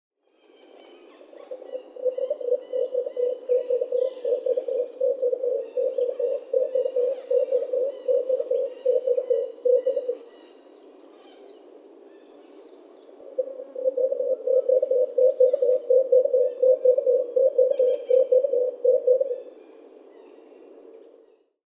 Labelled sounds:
Red Collared Dove (Streptopelia tranquebarica)
- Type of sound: song
- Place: Road to Chidya Tapu, South Andaman County, Andaman and Nicobar Islands, India
- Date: 2017-04-21 17:00